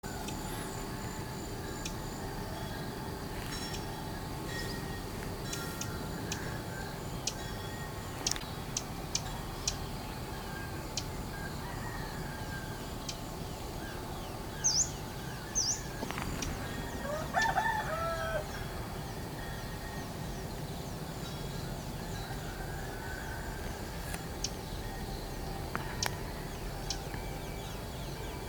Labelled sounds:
Dusky Warbler (Phylloscopus fuscatus)
- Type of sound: call
- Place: Tatkon, Yamethin, Naypyidaw Union Territory, Myanmar
- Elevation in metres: 440
- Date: 2015-10-29 09:00